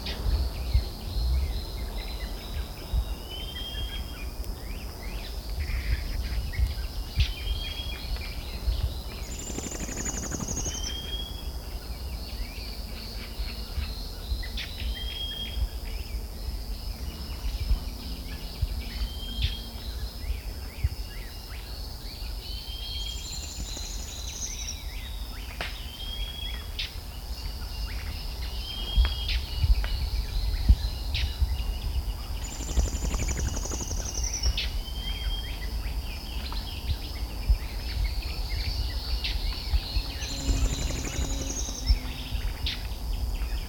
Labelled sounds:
Rufous-backed Stipplethroat (Epinecrophylla haematonota)